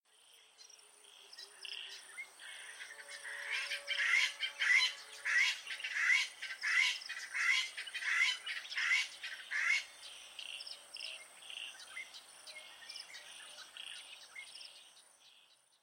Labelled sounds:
Double-spurred Spurfowl (Pternistis bicalcaratus)
- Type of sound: song
- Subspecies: bicalcaratus
- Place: Plateau NE of Coyah, Guinea
- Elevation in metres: 260
- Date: 2016-09-04 08:00
- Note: Initially thought to be Ahanta Francolin, but more reminiscent of Double-spurred